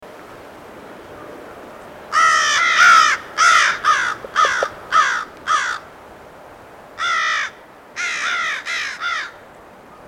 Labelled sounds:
American Crow (Corvus brachyrhynchos)
- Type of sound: call
- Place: Powderhorn Park, Minneapolis, Hennepin, Minnesota, United States
- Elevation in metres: 260
- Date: 2013-02-10 08:30
- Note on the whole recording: A small group of crows (10-15) perched above me in a large cottonwood tree and screaming down at me. Periodically one or two would launch into the air and circle above me while calling. Several others flew in to join the scolding as time went by